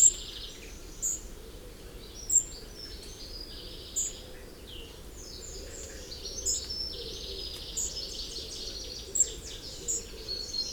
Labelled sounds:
Spotted Flycatcher (Muscicapa striata)